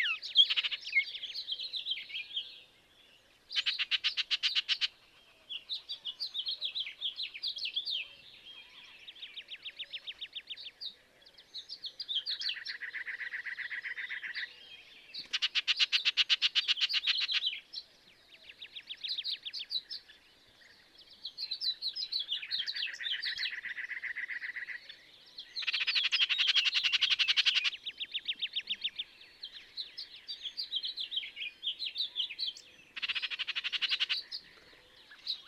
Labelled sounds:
Bullock's Oriole (Icterus bullockii)